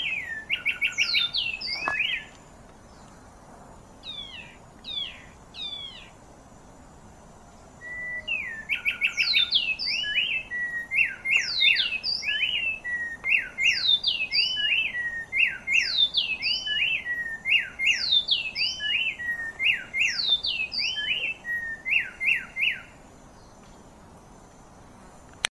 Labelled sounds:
Coraya Wren (Pheugopedius coraya)
- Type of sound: song